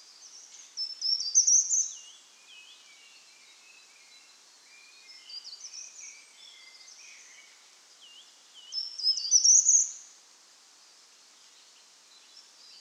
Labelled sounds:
Short-toed Treecreeper (Certhia brachydactyla)
- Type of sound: song